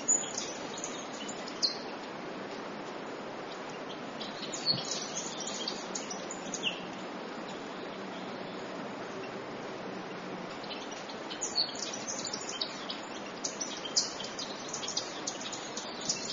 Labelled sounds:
Golden-rumped Euphonia (Chlorophonia cyanocephala)